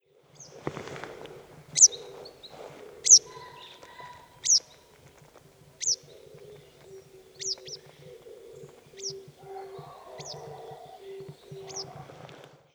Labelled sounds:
Eastern Yellow Wagtail (Motacilla tschutschensis)
- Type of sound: flight call
- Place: Muraviovka Park, Russian Federation
- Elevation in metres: 120
- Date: 2016-05-15 14:57